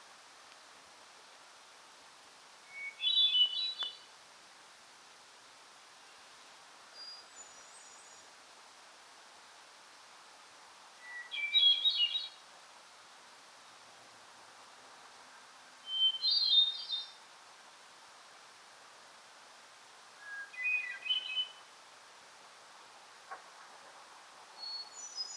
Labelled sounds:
Hermit Thrush (Catharus guttatus)
- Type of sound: song